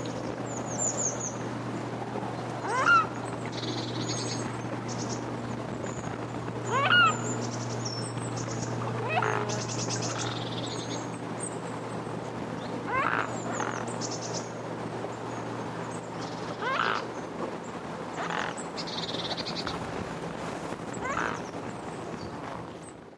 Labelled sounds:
Mute Swan (Cygnus olor)
- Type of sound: call